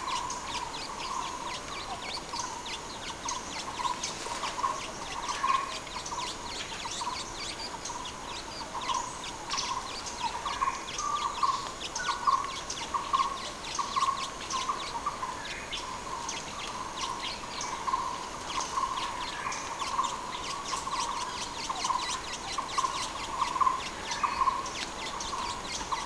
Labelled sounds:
Blue-winged Minla (Actinodura cyanouroptera)
- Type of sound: call